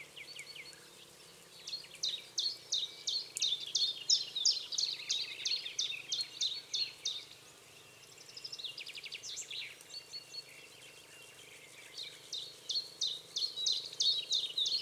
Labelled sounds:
Common Chiffchaff (Phylloscopus collybita)
- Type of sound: song